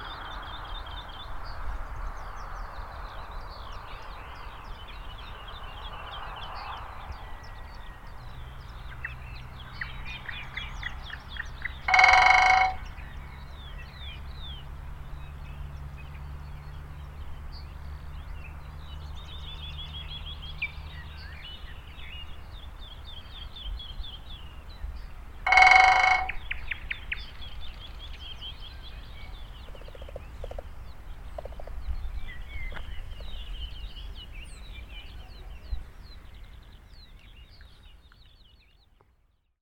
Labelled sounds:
Great Spotted Woodpecker (Dendrocopos major)
- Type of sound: drumming